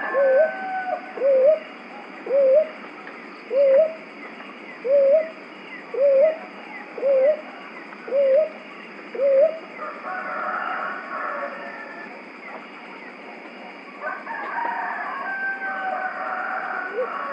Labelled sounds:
Brown Hawk-Owl (Ninox scutulata)
- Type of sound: song